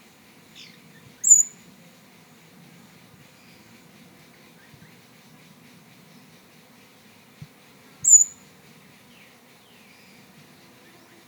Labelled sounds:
Pale-bellied Hermit (Phaethornis anthophilus)
- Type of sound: call
- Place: Mana Dulce, Cundinamarca, Colombia
- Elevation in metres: 380
- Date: 2020-03-21 15:30